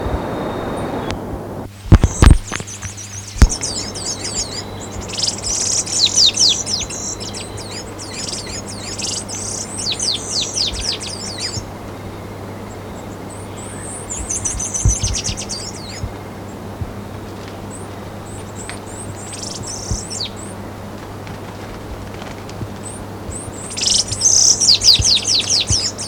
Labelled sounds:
Grey-eared Brushfinch (Atlapetes melanolaemus)
- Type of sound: song
- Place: San Pedro (i.e. Cock of the Rock Lodge), Manu Road (1500-1700), Peru
- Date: 2001-10-14
- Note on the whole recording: Response to playback. Bird approached on playback. pair singing in response to playback of songs. Habitat: Montane forest (>1000 m asl), Roadside, Secondary growth. Ref: CR01A535